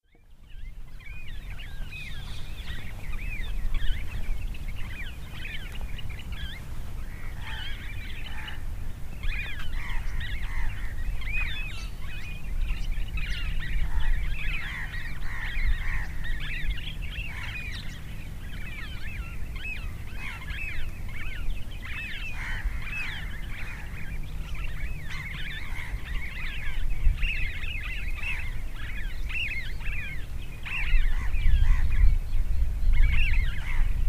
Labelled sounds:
Grey Hypocolius (Hypocolius ampelinus)
- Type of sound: call
- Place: Lulu Island, Abu Dhabi, United Arab Emirates
- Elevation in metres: 0
- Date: 2014-12-02 08:00